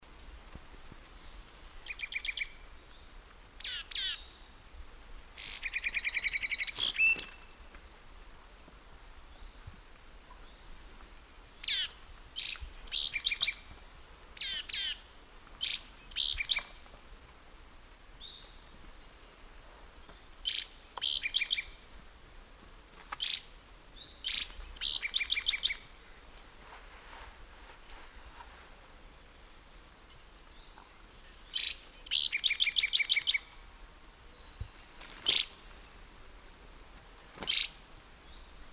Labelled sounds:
Willow Tit (Poecile montanus)
- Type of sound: call, song
- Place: Soomaa National Park, Pärnu County, Estonia
- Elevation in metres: 20
- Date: 2014-08-17 07:00
- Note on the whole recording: habitat: coniferous forest near a bog This is tricky. I seen black headed tits, probably Parus montanus, flying around a area from which this nightingale alike song came. Any idea?